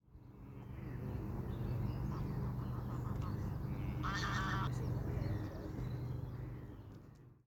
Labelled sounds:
Greylag Goose (Anser anser)
- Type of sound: call
- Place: Chichester District (near North Mundham), West Sussex, England, United Kingdom
- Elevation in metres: 10
- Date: 2022-03-28 15:00